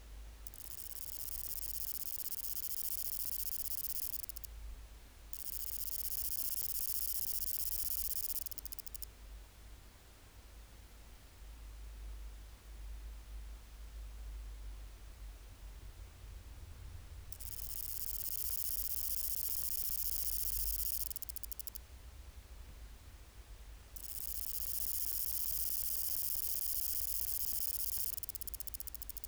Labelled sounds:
Eurasian meadow katydid (Conocephalus dorsalis)
- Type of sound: calling song
- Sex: male
- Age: adult
- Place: unknown locality, Netherlands
- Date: 2000-09-15 10:45
- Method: studio recording
- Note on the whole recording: 24,5°C, specimen A